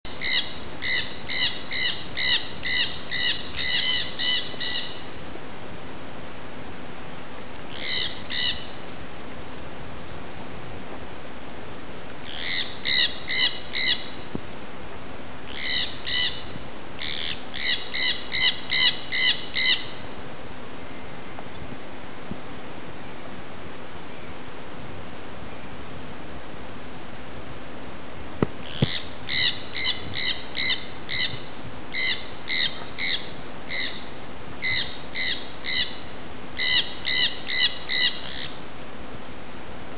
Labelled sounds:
Golden-capped Parakeet (Aratinga auricapillus)
- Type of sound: call
- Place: Itacaré, Bahia, Brazil
- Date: 2008-02-09 10:33
- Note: calls on perch